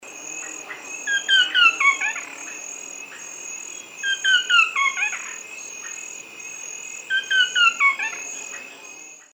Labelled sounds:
Buff-throated Foliage-gleaner (Automolus ochrolaemus)
- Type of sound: song
- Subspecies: ochrolaemus
- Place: Reserva Extrativista Alto Juruá. Foz do Breu, Brazil
- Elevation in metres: 230
- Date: 1999-09-14 07:20